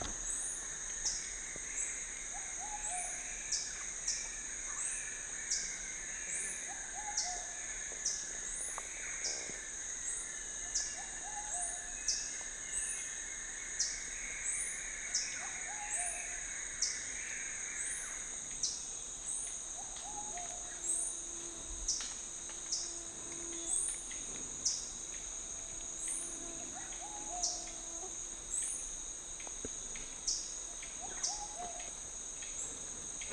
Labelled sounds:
Paradise Tanager (Tangara chilensis)
- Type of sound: call, duet, song
- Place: Palermo, Bolivia
- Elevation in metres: 190
- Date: 2021-05-14 15:59
- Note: High frequency, for me inaudible, song of probably 2 birds in tall riverine forest